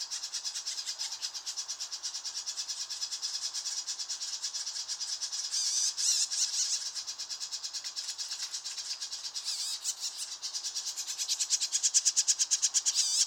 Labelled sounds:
House Wren (Troglodytes aedon)
- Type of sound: alarm call
- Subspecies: brunneicollis
- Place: Lomas de Bezares Miguel Hidalgo Mexico city, Mexico
- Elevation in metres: 2500
- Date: 2022-08-21 08:22